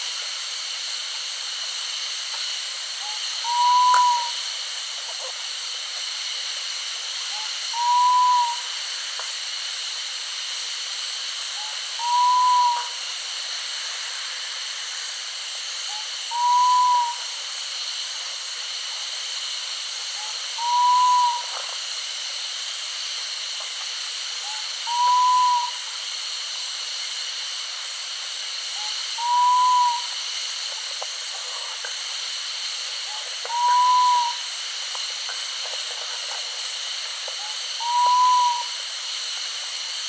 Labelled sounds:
Sapphire Quail-Dove (Geotrygon saphirina)
- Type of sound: song